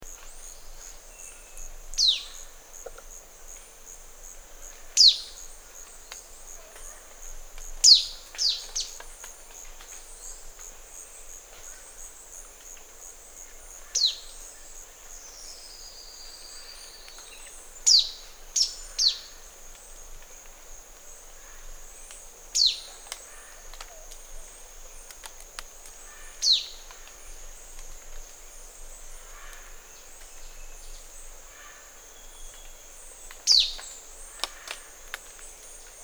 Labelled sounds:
Black-throated Antbird (Myrmophylax atrothorax)
- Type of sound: chamado
- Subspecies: melanura
- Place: Mutum - Transecto 8 - MD, Porto Velho-RO, Rondônia, Brazil
- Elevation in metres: 100
- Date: 2015-10-27 07:25
- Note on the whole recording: habitat:Amazônia - Campinarana; recorder:Sony PCM-M10; microphone:Sennheiser ME-066; volume setting:??; weather:Nublado